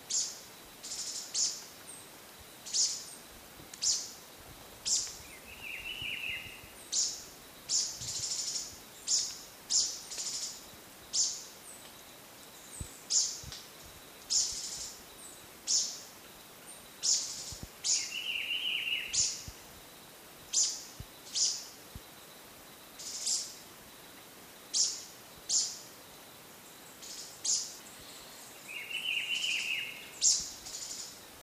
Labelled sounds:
White-bibbed Antbird (Myrmoderus loricatus)